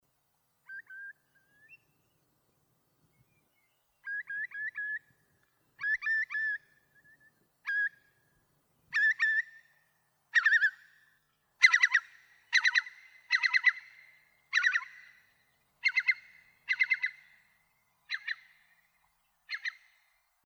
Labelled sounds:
Eurasian Curlew (Numenius arquata)
- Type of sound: alarm call, call
- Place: Winnows Hill, Slaley Forest, Northumberland, England, United Kingdom
- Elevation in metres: 300
- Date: 2014-06-11 20:00
- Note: an Osprey had just passed overhead